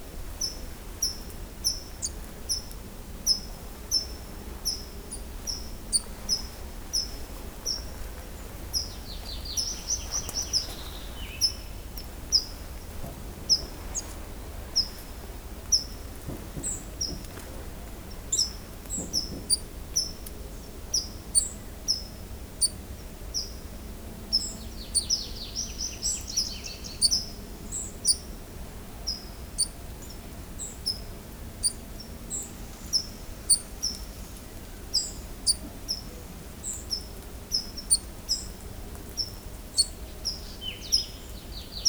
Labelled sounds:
Tree Pipit (Anthus trivialis)